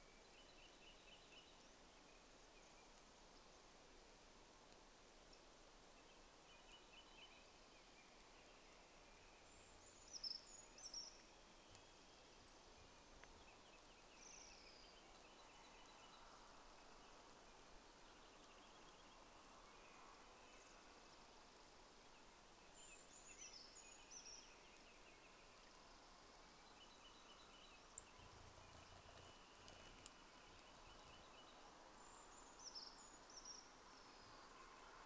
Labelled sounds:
Brown Creeper (Certhia americana)
- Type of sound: song